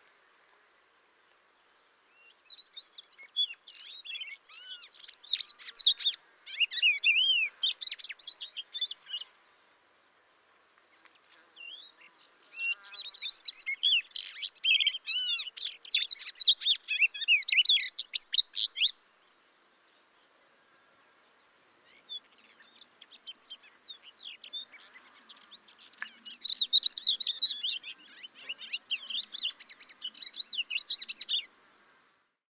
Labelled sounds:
Thekla's Lark (Galerida theklae)
- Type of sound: song